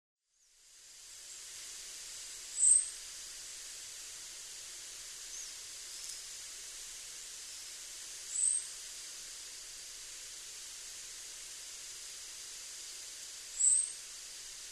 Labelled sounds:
Abyssinian Ground Thrush (Geokichla piaggiae)